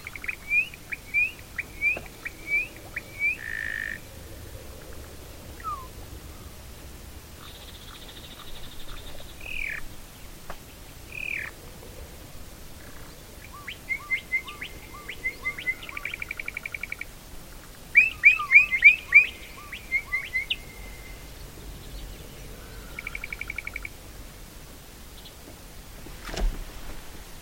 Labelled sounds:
Bokmakierie (Telophorus zeylonus)
- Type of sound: song